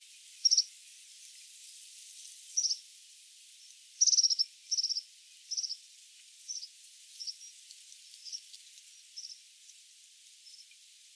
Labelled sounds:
European Serin (Serinus serinus)
- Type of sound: flight call
- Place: Bloemendaal, Bloemendaal, North Holland, Netherlands
- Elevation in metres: 10
- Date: 2012-11-11 13:00